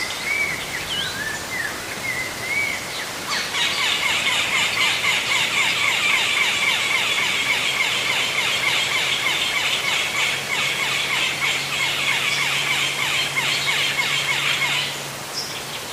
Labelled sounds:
Hartlaub's Babbler (Turdoides hartlaubii)
- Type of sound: Group call, call
- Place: Cusseque Campsite, Chitembo, Bié, Angola
- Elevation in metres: 1600
- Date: 2020-01-12 08:30
- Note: Recorded in open Miombo woodland